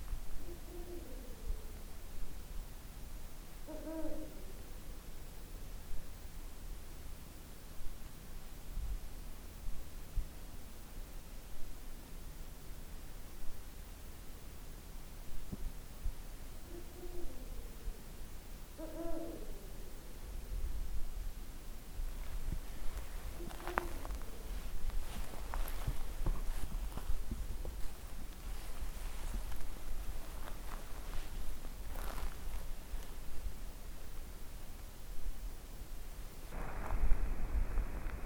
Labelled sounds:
Lesser Horned Owl (Bubo magellanicus)
- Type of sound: song
- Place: Cañadon del Paraguayo, Puerto Deseado, Santa Cruz, Argentina
- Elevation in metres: 40
- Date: 2010-12-04 08:30
- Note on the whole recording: BLL291-08 (Table 2). Lopez-Lanus (en prensa) New species of Bubo according to the bioacustic comparative analysis of Lesser Horned Owl (Bubo magellanicus) and other taxa of the Andes with the subspecies Bubo virginianus in America. Hornero